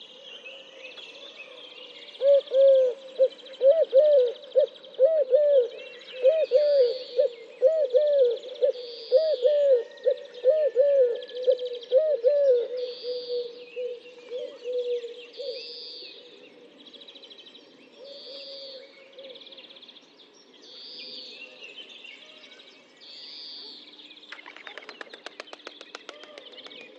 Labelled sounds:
Eurasian Collared Dove (Streptopelia decaocto)
- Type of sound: flight call, song
- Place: Verona (near Nesente), Province of Verona, Veneto, Italy
- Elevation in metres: 80
- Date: 2013-04-14 06:30
- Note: Flight in the end